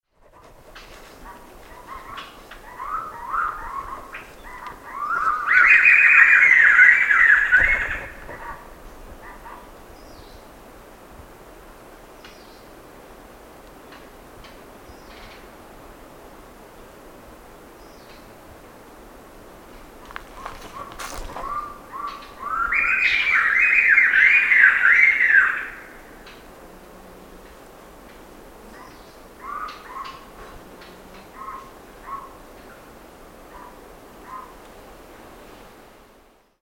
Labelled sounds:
White-necked Laughingthrush (Garrulax strepitans)
- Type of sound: song
- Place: Jeep track 2km NE of Sun Ju, Doi Lang, Thailand
- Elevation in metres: 2081
- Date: 2014-02-02 12:30